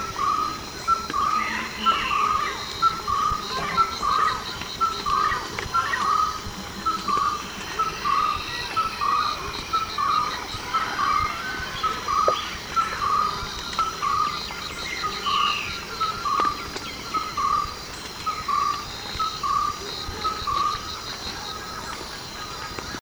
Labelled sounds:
Chestnut-headed Crake (Rufirallus castaneiceps)
- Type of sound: song